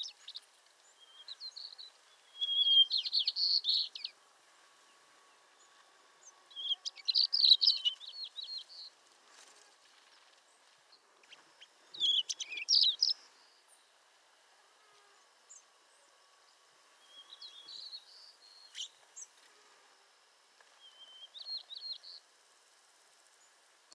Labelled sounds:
White-crowned Sparrow (Zonotrichia leucophrys)